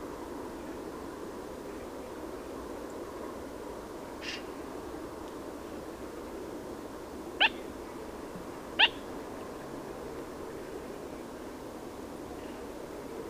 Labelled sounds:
Little Crake (Zapornia parva)
- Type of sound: call